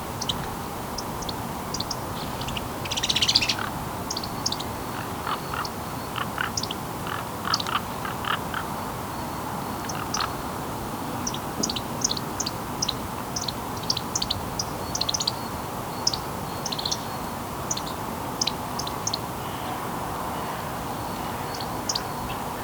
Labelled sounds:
Yellowhammer (Emberiza citrinella)
- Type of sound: call
- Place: Gemeinde Meiningen (near Meiningen), Feldkirch, Vorarlberg, Austria
- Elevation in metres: 420
- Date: 2021-03-07 10:30
- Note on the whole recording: ~11 individuals in a bush, at last they fly away, just two birds stay